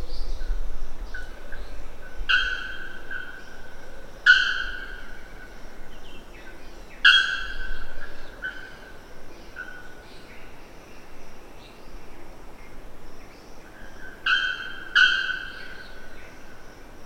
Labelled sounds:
Bare-throated Bellbird (Procnias nudicollis)
- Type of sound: song